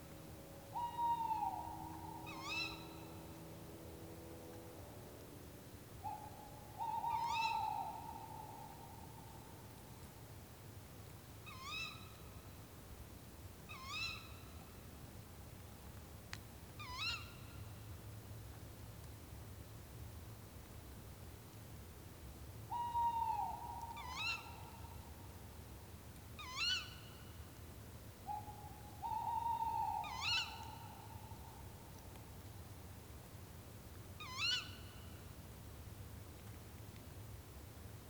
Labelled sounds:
Tawny Owl (Strix aluco)